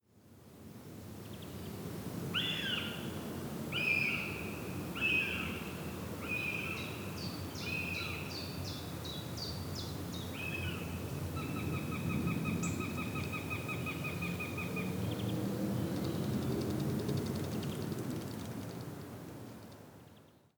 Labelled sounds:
Northern Goshawk (Accipiter gentilis)
- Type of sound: call, chattering call, flight call, wailing call
- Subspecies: gentilis
- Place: Naturpark Stromberg-Heuchelberg, Baden-Württemberg, Germany
- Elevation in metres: 400
- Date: 2020-03-27 15:36
- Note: Unattended recording from frequently used forest track in mixed forest. High-pass filter 75 Hz 48 dB, 400 Hz 6 dB, Volume +10 dB. Equipment: Sony PCM-D100. Extract from XC555698. Not exact location due to conservation. Under the wings of Northern Goshawk - Goshawk calls